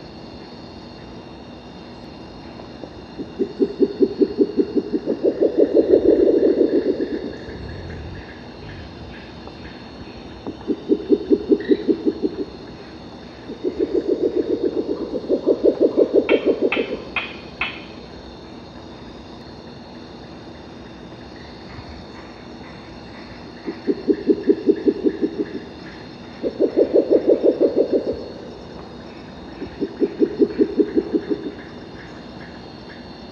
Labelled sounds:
Spectacled Owl (Pulsatrix perspicillata)
- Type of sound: song